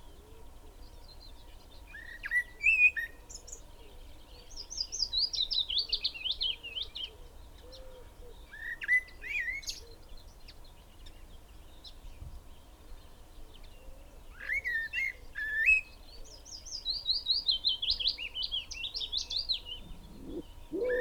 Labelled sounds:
Willow Warbler (Phylloscopus trochilus)
- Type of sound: song